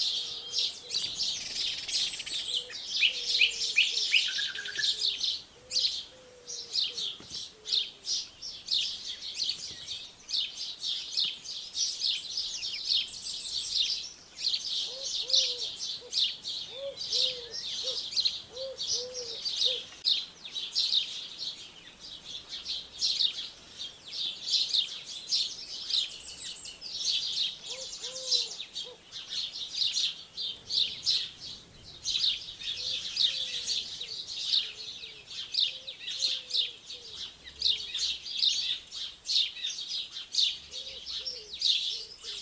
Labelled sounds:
House Sparrow (Passer domesticus)